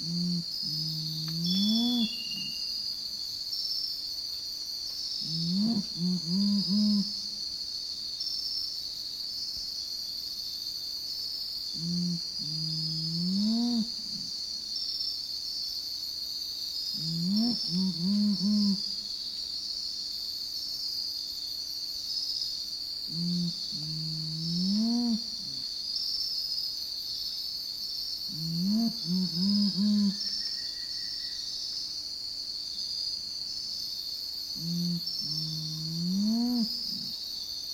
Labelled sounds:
Crestless Curassow (Mitu tomentosum)
- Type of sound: song